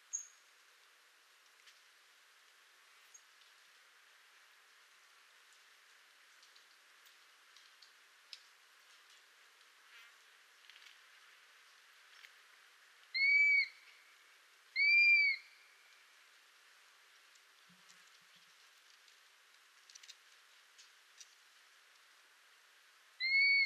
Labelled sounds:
Dusky-capped Flycatcher (Myiarchus tuberculifer)
- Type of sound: call